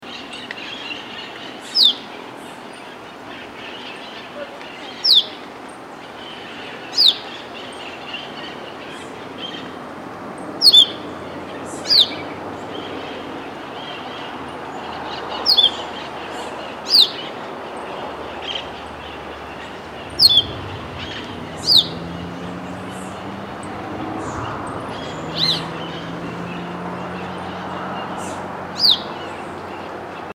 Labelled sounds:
Thick-billed Euphonia (Euphonia laniirostris)
- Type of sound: call
- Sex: male
- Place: Wilson Botanical Garden, Las Cruces, Puntaneras, Costa Rica
- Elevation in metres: 1200
- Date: 2019-07-26 07:00